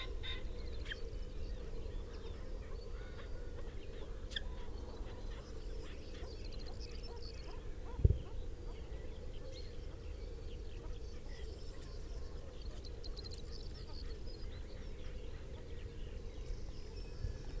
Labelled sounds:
Common Pheasant (Phasianus colchicus)
- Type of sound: call
- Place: Ryedale District (near Helperthorpe), North Yorkshire, England, United Kingdom
- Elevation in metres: 80
- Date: 2018-04-21 04:25